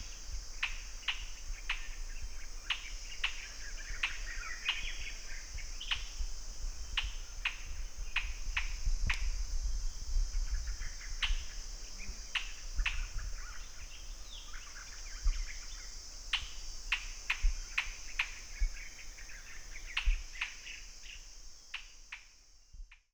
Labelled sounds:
Western Nicator (Nicator chloris)
- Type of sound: call